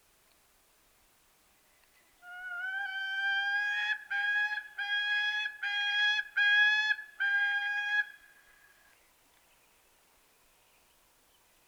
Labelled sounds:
Gyrfalcon (Falco rusticolus)
- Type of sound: call